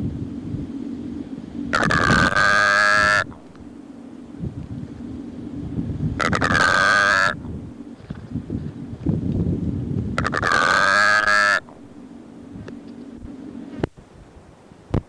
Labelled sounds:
Secretarybird (Sagittarius serpentarius)